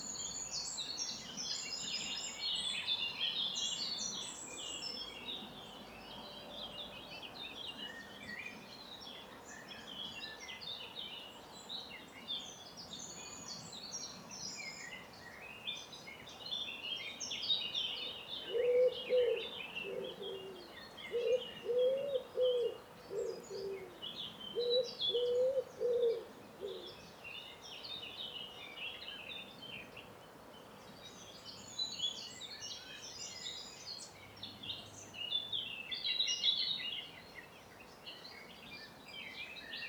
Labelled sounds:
Common Wood Pigeon (Columba palumbus)
- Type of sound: song